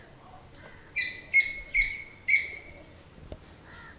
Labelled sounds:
Asian Koel (Eudynamys scolopaceus)
- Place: Peninsular Malaysia (near Skudai), Johor, Malaysia
- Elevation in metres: 20
- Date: 2022-01-07 15:00